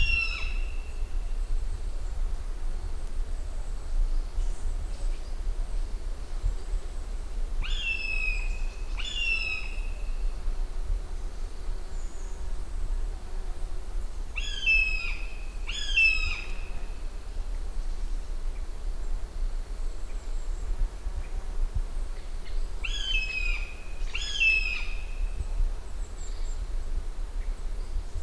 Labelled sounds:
Common Buzzard (Buteo buteo)
- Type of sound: call